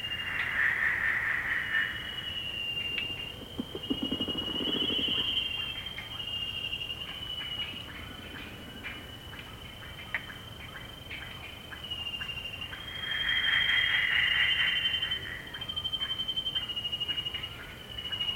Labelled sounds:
Band-tailed Guan (Penelope argyrotis)
- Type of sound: song